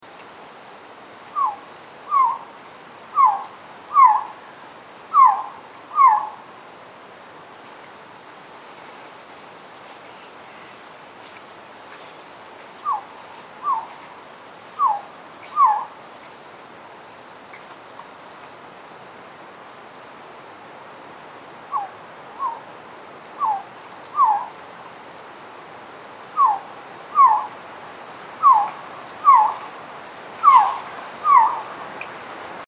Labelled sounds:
Resplendent Quetzal (Pharomachrus mocinno)
- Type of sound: song
- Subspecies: costaricensis
- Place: San Gerardo Biological Station, Guanacaste, Costa Rica
- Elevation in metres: 1200
- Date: 2019-02-08